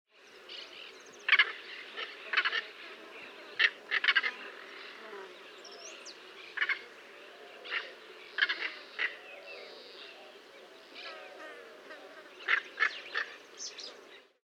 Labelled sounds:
Crested Caracara (Caracara plancus)
- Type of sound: call
- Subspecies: plancus
- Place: Miramar east side, Córdoba, Argentina
- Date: 2013-10-27 11:00